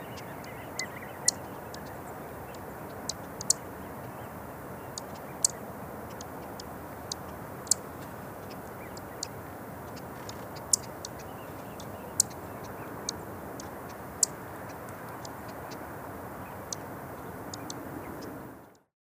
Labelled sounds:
Savannah Sparrow (Passerculus sandwichensis)
- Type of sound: call